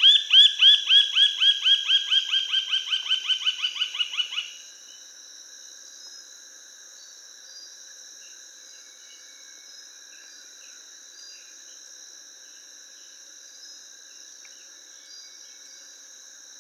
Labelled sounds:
Bay Woodpecker (Blythipicus pyrrhotis)
- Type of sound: song